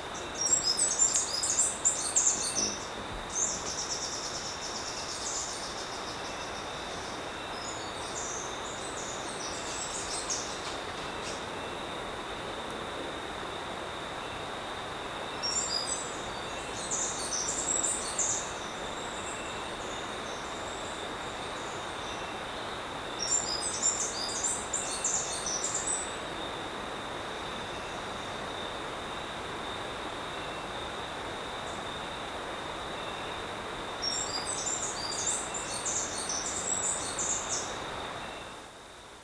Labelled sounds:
Andean Emerald (Uranomitra franciae)
- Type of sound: song